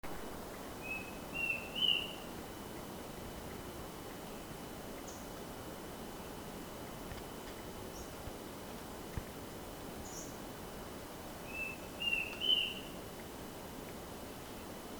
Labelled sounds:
Cundinamarca Antpitta (Grallaria kaestneri)
- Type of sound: song
- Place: 5 km NNE Guayabetal, Colombia
- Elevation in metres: 1900
- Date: 2013-01-06 06:30